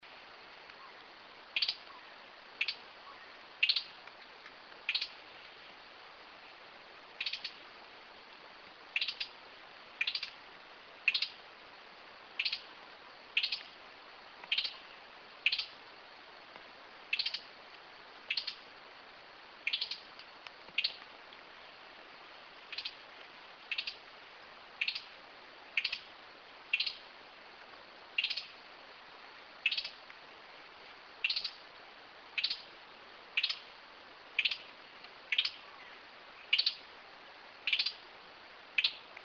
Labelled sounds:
Grey-breasted Wood Wren (Henicorhina leucophrys)
- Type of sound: alarm call
- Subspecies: leucophrys
- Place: Parque Nacional Podocarpus, San Francisco, Zamora Chinchipe, Ecuador
- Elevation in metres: 2140
- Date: 2010-03-02 08:00